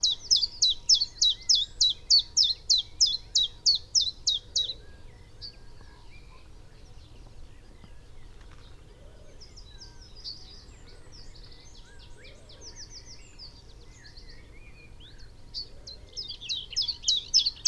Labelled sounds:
Common Chiffchaff (Phylloscopus collybita)
- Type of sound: song
- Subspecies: collybita
- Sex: male
- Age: adult
- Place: Ryedale District (near Helperthorpe), North Yorkshire, England, United Kingdom
- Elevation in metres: 80
- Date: 2022-06-04 05:22
- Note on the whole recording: Chiffchaff song ... xlr SASS on tripod to Zoom H5 ... unedited ... background noise ... male singing from tree opposite nest